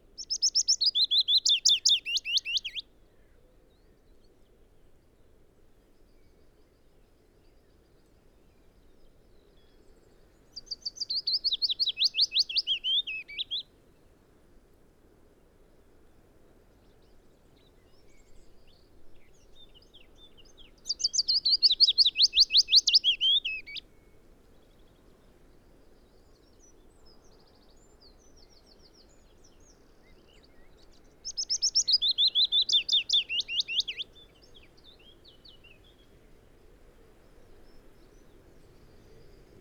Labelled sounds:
Willow Warbler (Phylloscopus trochilus)
- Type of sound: song